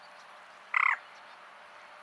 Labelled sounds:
Common Moorhen (Gallinula chloropus)
- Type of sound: call
- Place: El Tarragonès (near Vila-seca), Tarragona, Catalunya, Spain
- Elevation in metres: 30
- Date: 2019-04-01 19:30